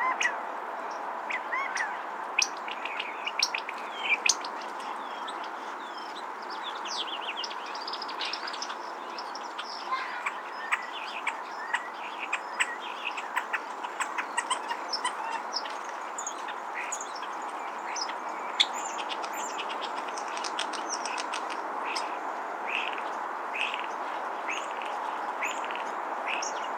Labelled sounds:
Common Starling (Sturnus vulgaris)